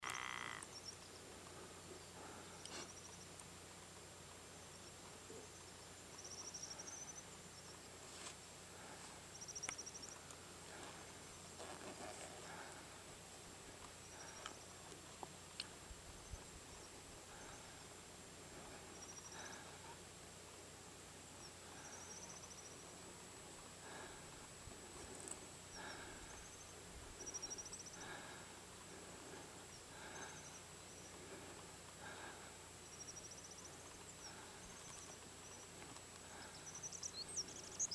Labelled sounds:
Rock Ptarmigan (Lagopus muta)
- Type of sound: call
- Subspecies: japonica
- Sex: male
- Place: Matsumoto, Nagano Prefecture, Japan
- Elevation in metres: 2800
- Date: 2013-06-29 09:30
- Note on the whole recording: This is a recording of two male Japanese Ptarmigan having a territorial dispute. The audio is unedited. There is some background noise (breathing, wing, mechanical) as well as the calls of Asian House Martin flying by